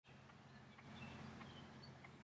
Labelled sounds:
Common Blackbird (Turdus merula)
- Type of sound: song
- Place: Ascona, Locarno, Ticino, Switzerland
- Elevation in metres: 190
- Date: 2017-05-31 10:30